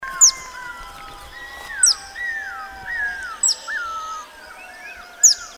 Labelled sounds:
Malagasy Kingfisher (Corythornis vintsioides)
- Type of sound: call
- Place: Andasibe, Perinet, Toamasina, Madagascar
- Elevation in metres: 950
- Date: 2013-11-04 09:30